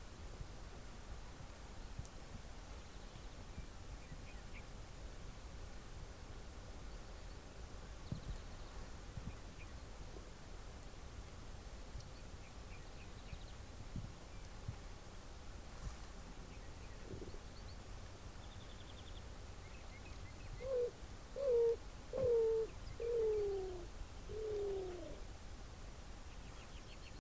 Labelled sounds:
Greater Roadrunner (Geococcyx californianus)
- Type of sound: song